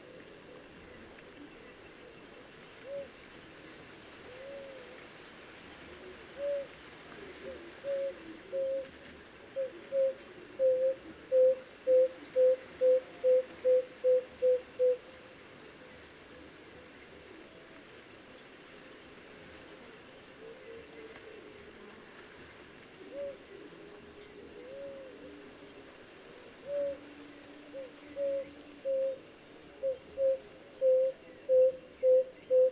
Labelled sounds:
Blue-spotted Wood Dove (Turtur afer)
- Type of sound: song